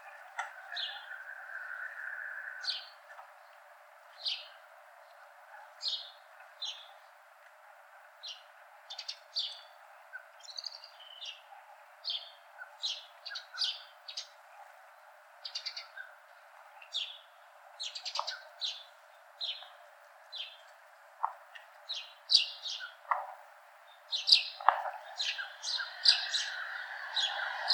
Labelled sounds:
Eurasian Tree Sparrow (Passer montanus)
- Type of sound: song